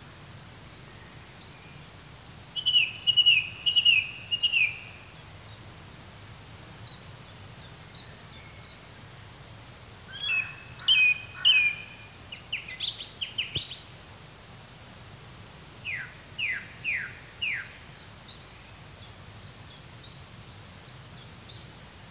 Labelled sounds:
Song Thrush (Turdus philomelos)
- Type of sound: song